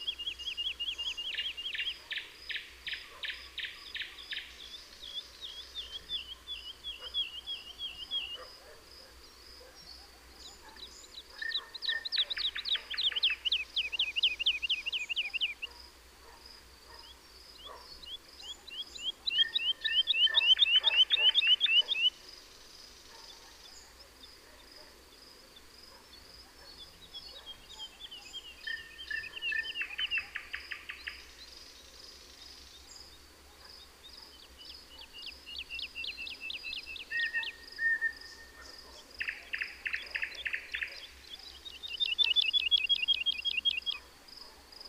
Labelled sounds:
Woodlark (Lullula arborea)
- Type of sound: song